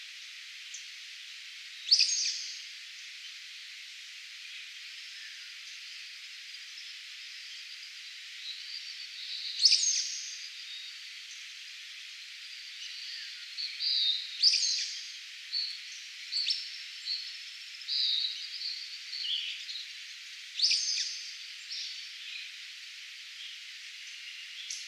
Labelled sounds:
Sulphur-bellied Flycatcher (Myiodynastes luteiventris)
- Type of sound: call
- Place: South Fork Road, Portal, Arizona, United States
- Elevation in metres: 1600
- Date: 2019-08-17 05:43